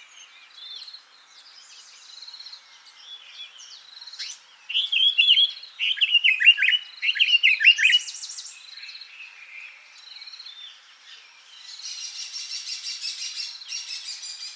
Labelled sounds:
African Paradise Flycatcher (Terpsiphone viridis)
- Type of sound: song